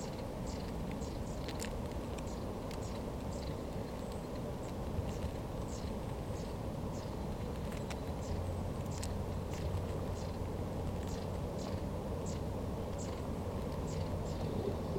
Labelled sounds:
Long-tailed Tit (Aegithalos caudatus)
- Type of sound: call